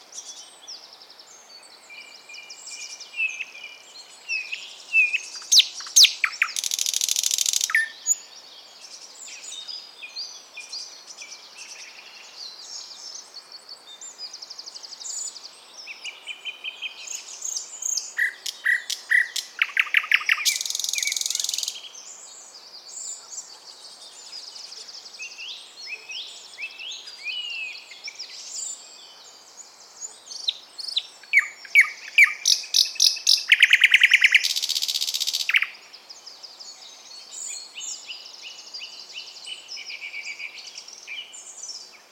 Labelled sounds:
Thrush Nightingale (Luscinia luscinia)
- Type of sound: song